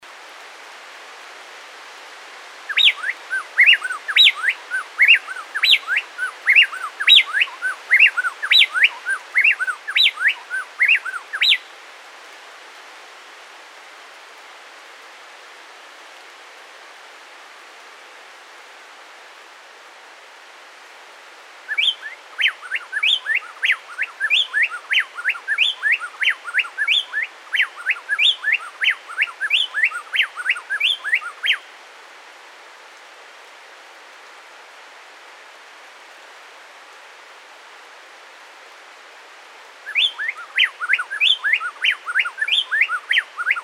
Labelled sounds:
Plain-tailed Wren (Pheugopedius euophrys)
- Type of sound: song
- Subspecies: atriceps
- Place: Huancabamba, Piura, Peru
- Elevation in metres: 2800
- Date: 2014-06-14 09:30
- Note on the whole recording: Duet song from a pair (same as in XC184195) in response to playback (from Cajanuma, Ecuador). Temperate forest with patches of chusquioid bamboo along an old landslide scar. Light rain